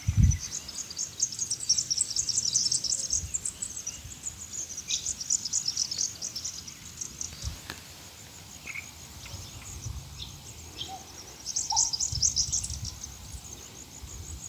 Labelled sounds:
Red-backed Fairywren (Malurus melanocephalus)
- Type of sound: song
- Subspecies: cruentatus
- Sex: male
- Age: adult
- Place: Muirhead, City of Darwin, Northern Territory, Australia
- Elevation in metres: 20
- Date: 2022-03-14 17:22
- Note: calls from males (3) that seemed to be aggressively interacting